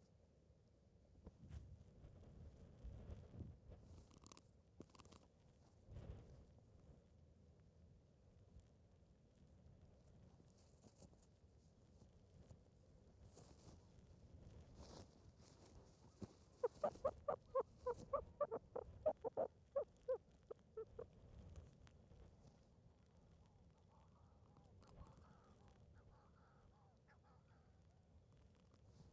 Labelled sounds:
Manx Shearwater (Puffinus puffinus)
- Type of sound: call